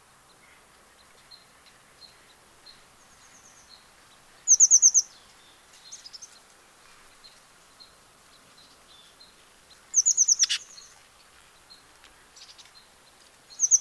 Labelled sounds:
Oak Titmouse (Baeolophus inornatus)
- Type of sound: call